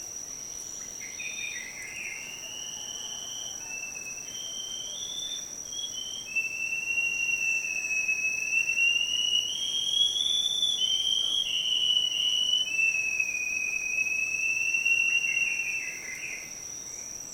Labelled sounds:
Black Shama (Copsychus cebuensis)
- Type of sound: song
- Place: Tabunan, Cebu, Philippines
- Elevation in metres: 500
- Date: 2014-03-20 07:00